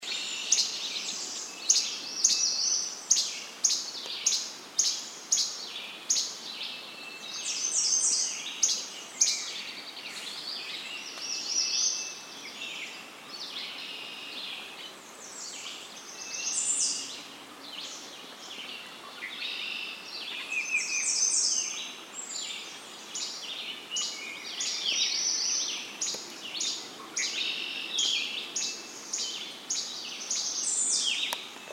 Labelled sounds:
Least Flycatcher (Empidonax minimus)
- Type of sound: song
- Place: Caroline (near Brooktondale), Tompkins County, New York, United States
- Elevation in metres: 460
- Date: 2019-06-07 09:30